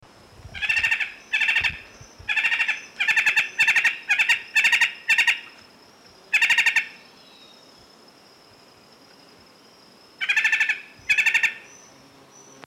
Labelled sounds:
Santa Marta Foliage-gleaner (Clibanornis rufipectus)
- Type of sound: song
- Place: Santa Marta, below El Dorado, Colombia
- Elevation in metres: 1200
- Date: 2007-07-02 10:30